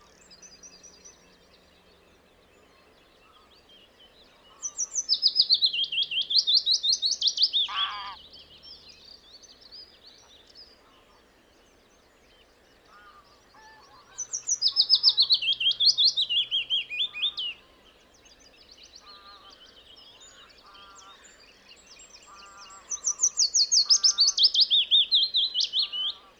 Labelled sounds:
Willow Warbler (Phylloscopus trochilus)
- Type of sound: song